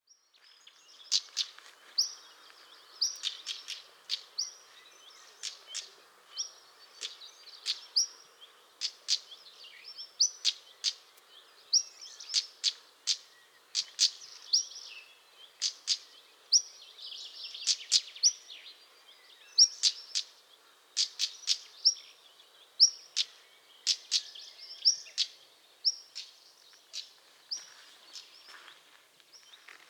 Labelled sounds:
European Stonechat (Saxicola rubicola)
- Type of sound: call, song
- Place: Uddel, Apeldoorn, Gelderland, Netherlands
- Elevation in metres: 50
- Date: 2021-05-17 20:56